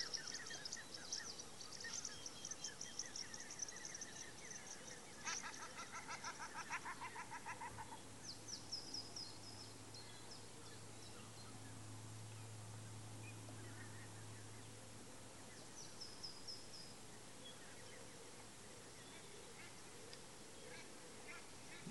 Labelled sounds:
Common Shelduck (Tadorna tadorna)
- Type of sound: nocturnal flight call